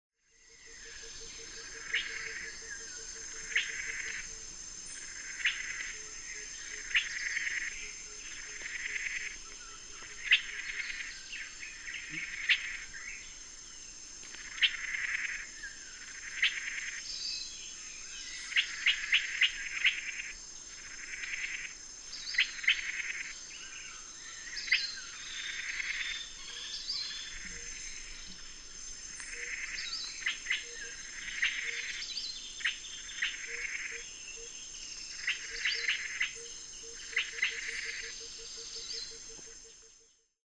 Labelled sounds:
Rwenzori Batis (Batis diops)
- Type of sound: call
- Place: Echuya forest, Uganda
- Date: 2022-06-30 08:00